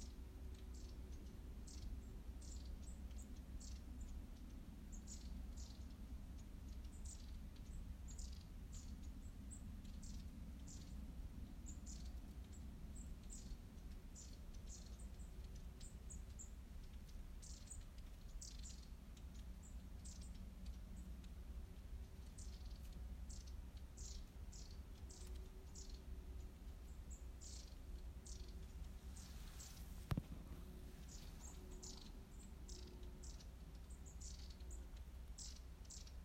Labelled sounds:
Long-tailed Tit (Aegithalos caudatus)
- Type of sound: flight call